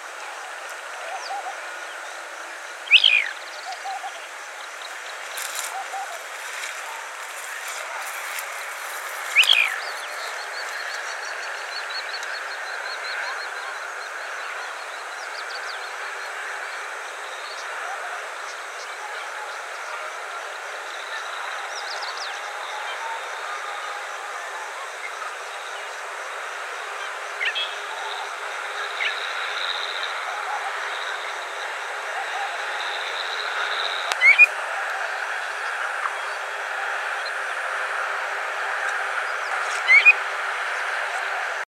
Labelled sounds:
Rufous-tailed Lark (Ammomanes phoenicura)
- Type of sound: call